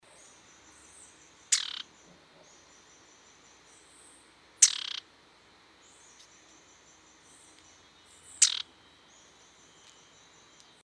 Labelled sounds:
Rufous-capped Spinetail (Synallaxis ruficapilla)
- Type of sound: call
- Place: Teresopolis. Alto da Posse, Brazil
- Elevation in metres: 900
- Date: 2001-03-13 07:37